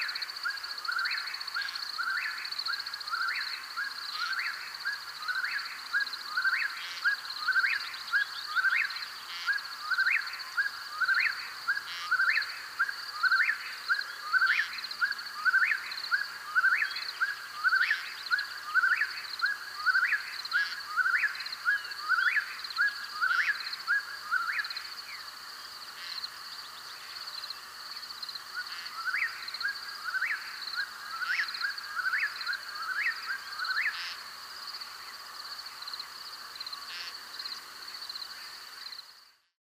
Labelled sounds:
Eastern Whip-poor-will (Antrostomus vociferus)
- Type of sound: song